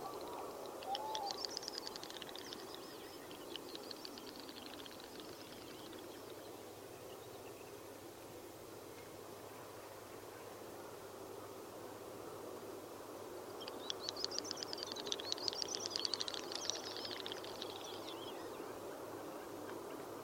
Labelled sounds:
Great Snipe (Gallinago media)
- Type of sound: song